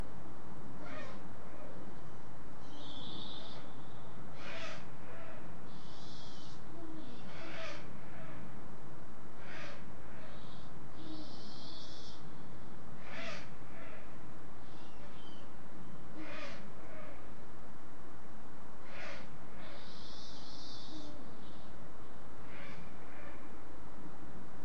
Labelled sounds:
Eurasian Eagle-Owl (Bubo bubo)
- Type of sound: call, song
- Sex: female, male
- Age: adult
- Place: Flüh, Dorneck, Solothurn, Switzerland
- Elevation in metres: 420
- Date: 2020-03-07 19:00